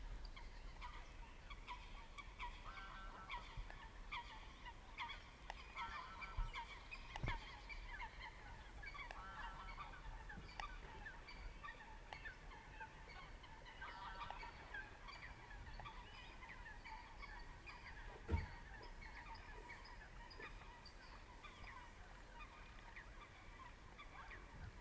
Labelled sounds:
Eurasian Coot (Fulica atra)
- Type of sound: call
- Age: adult
- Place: Gmina Milicz, milicki, Dolnośląskie, Poland
- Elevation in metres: 110
- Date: 2020-03-18 18:00
- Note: Big fish pond complex. Recorder Zoom H1. No edit